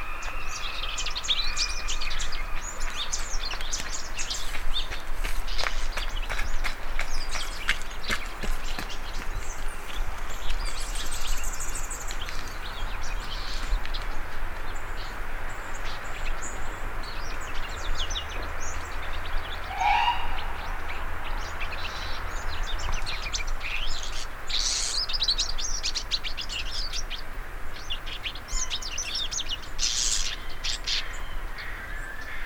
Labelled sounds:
Bewick's Wren (Thryomanes bewickii)